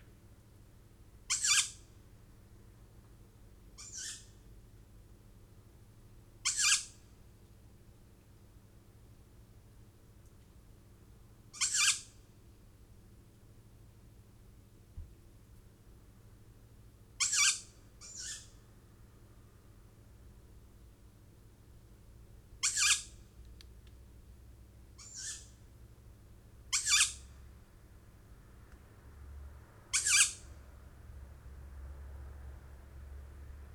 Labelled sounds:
Tawny Owl (Strix aluco)
- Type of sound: begging call